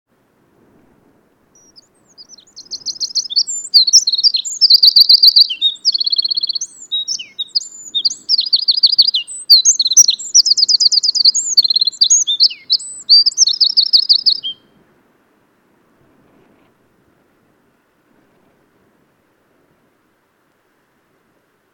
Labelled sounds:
Eurasian Wren (Troglodytes troglodytes)
- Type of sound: song
- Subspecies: islandicus
- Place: Thingvellir, Iceland
- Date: 2011-06-04 11:17